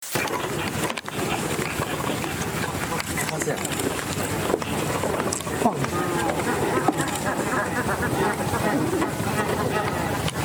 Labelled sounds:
Asian Openbill (Anastomus oscitans)
- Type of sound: call
- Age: adult
- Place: Nyaungshwe (near Nampan), တောင်ကြီးခရိုင်, ရှမ်းပြည်နယ်, Myanmar
- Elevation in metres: 900
- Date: 2017-11-11 13:30